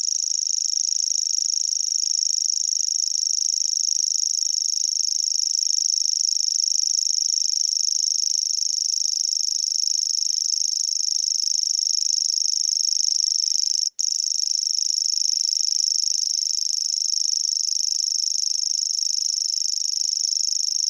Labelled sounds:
Common Grasshopper Warbler (Locustella naevia)
- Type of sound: song